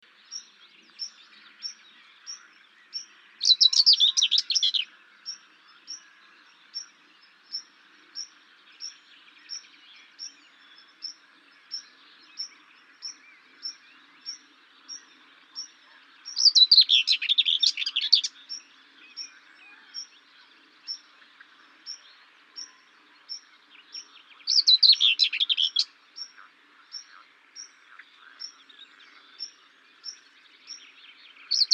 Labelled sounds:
Common Whitethroat (Curruca communis)
- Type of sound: song
- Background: Anthus trivialis (calls)
- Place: Haaksbergen, Haaksbergen, Overijssel, Netherlands
- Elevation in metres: 40
- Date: 2017-06-05 07:19